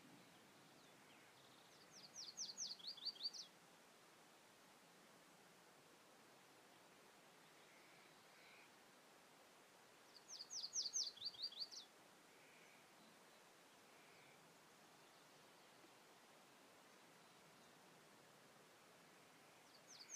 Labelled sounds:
Virginia's Warbler (Leiothlypis virginiae)
- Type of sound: song